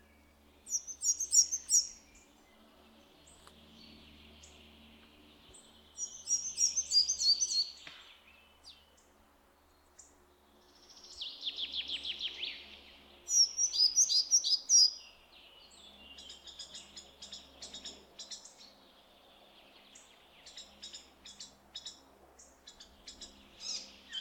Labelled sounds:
Semicollared Flycatcher (Ficedula semitorquata)
- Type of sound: song